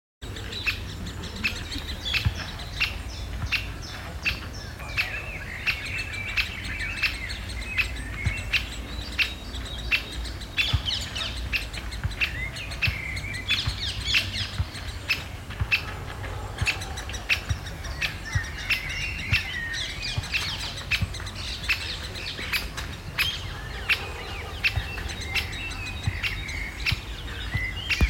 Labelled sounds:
Great Spotted Woodpecker (Dendrocopos major)
- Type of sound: alarm call
- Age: adult, juvenile, nestling
- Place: Kreisfreie Stadt Köln (near Köln), Köln, Nordrhein-Westfalen, Germany
- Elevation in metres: 40
- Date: 2021-05-19 20:30
- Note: adult warning and waited with feeding until I continued walking, nest hole in an old willow tree, park area next to allotment garden